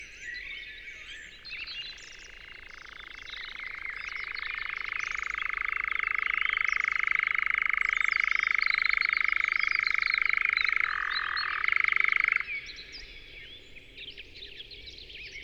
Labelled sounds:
European Nightjar (Caprimulgus europaeus)
- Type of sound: song
- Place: Storskogen, Trögden, Uppland, Sweden
- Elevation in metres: 30
- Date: 2023-06-16 01:51